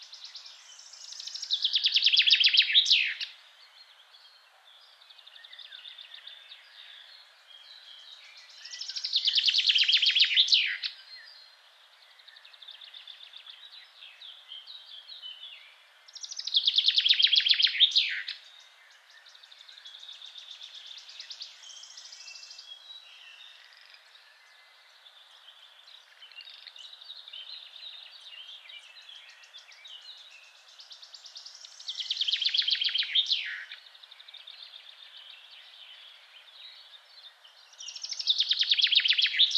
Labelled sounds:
Common Chaffinch (Fringilla coelebs)
- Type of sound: song